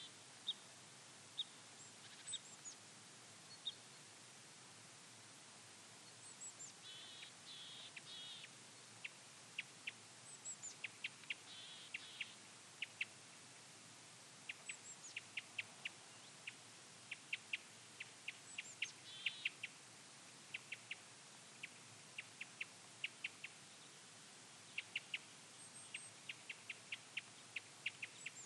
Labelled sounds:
Parrot Crossbill (Loxia pytyopsittacus)